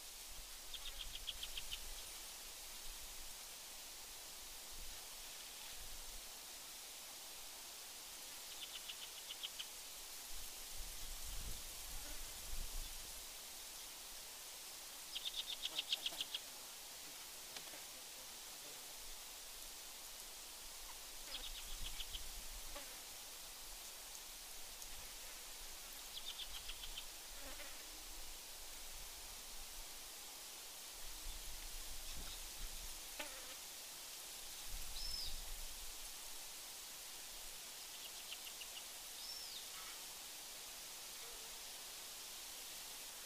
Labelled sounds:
Montagu's Harrier (Circus pygargus)
- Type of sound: alarm call